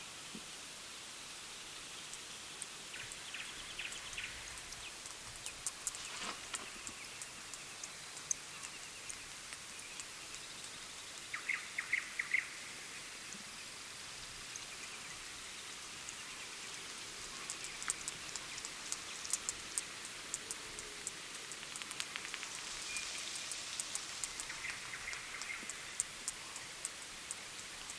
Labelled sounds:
Common Noctule (Nyctalus noctula)